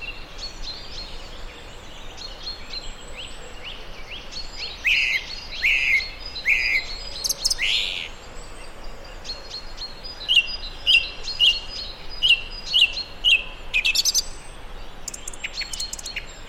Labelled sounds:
Song Thrush (Turdus philomelos)
- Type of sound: song